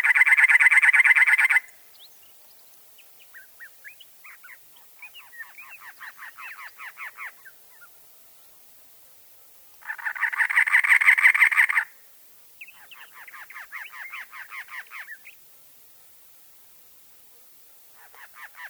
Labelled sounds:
Cactus Wren (Campylorhynchus brunneicapillus)
- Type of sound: song